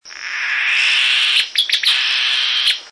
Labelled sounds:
Yapacana Antbird (Aprositornis disjuncta)
- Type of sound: song
- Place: Rio Ventuari, Venezuela
- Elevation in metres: 100
- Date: 2006-03-15 10:00